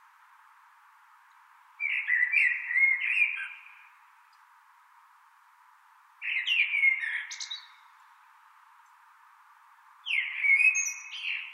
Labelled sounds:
Common Blackbird (Turdus merula)
- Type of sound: song